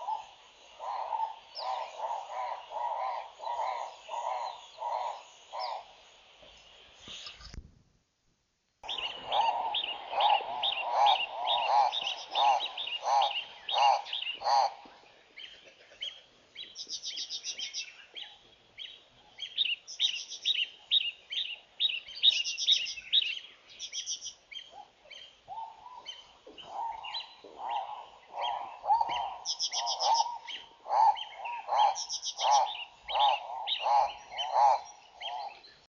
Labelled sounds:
Schalow's Turaco (Tauraco schalowi)
- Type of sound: call